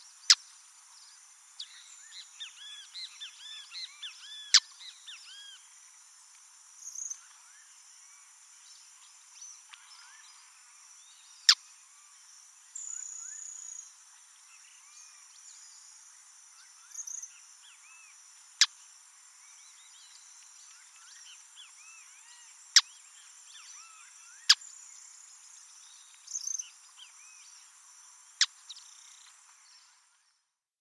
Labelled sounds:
Yellow-chinned Spinetail (Certhiaxis cinnamomeus)
- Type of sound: call
- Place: Reserva Ecológica de Guapi Açu (REGUA), RJ, Brazil
- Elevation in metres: 30
- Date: 2015-10-22 16:30